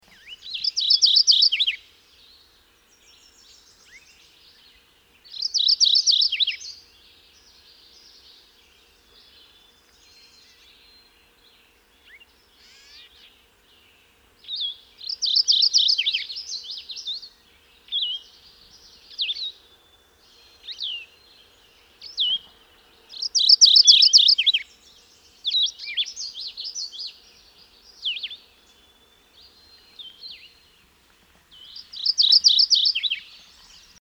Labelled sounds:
Mourning Warbler (Geothlypis philadelphia)
- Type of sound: song
- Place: Pondicherry Wildlife Refuge, Coos Co., New Hampshire, United States
- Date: 2010-05-25 07:00